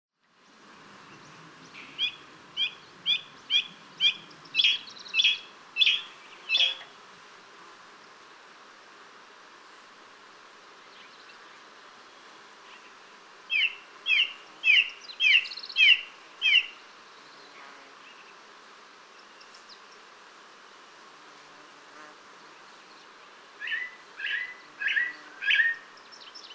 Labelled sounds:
Chestnut Thrush (Turdus rubrocanus)
- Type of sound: song
- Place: Beishan National Forest Park, Qinghai, China
- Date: 2019-07-06 16:00